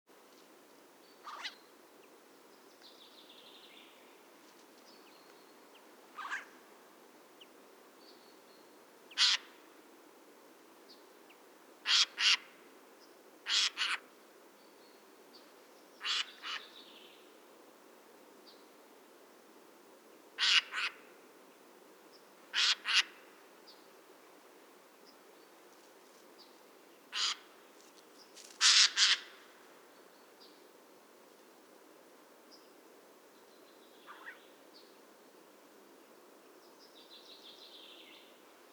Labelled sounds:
Eurasian Jay (Garrulus glandarius)
- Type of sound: call
- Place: Hedsmossen, Hjo Västra Götaland, Sweden
- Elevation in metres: 180
- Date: 2014-03-16 07:57